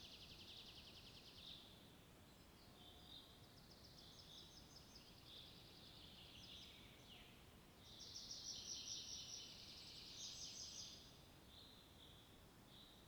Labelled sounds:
Tree Pipit (Anthus trivialis)
- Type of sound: song